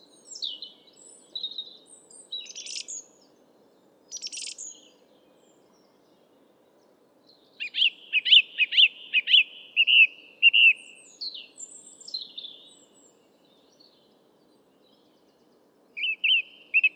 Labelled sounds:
Song Thrush (Turdus philomelos)
- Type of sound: song